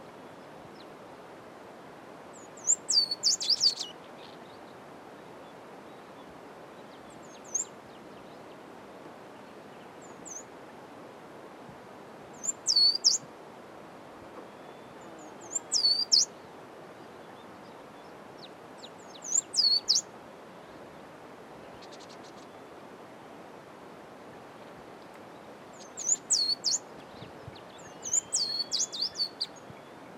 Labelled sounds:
Fairy Flycatcher (Stenostira scita)
- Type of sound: song